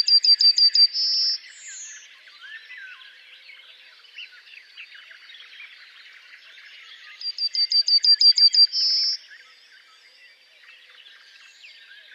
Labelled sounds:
Yellowhammer (Emberiza citrinella)
- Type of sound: song